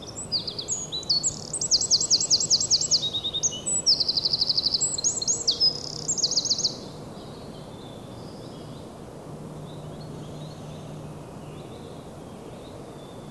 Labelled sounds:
Eurasian Wren (Troglodytes troglodytes)
- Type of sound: song
- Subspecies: troglodytes
- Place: Bilthoven, De Bilt, Utrecht, Netherlands
- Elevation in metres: 10
- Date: 2020-06-25 07:24